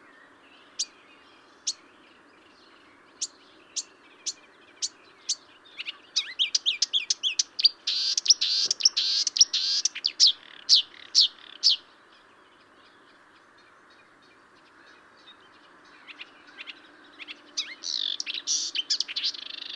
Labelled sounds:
Marsh Warbler (Acrocephalus palustris)
- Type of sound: song